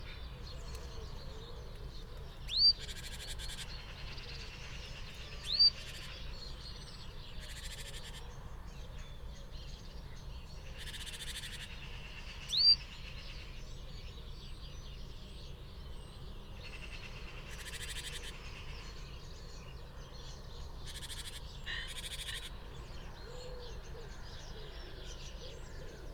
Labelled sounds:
Great Tit (Parus major)
- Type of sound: call
- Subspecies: newtoni
- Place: Ryedale District (near Helperthorpe), North Yorkshire, England, United Kingdom
- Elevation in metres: 80
- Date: 2018-03-07 05:24